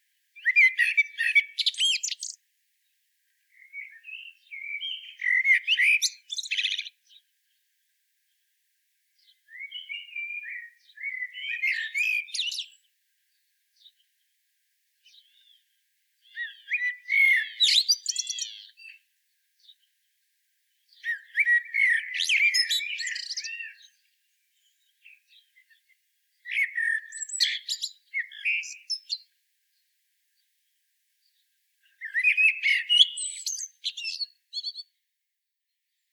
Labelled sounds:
Common Blackbird (Turdus merula)
- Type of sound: song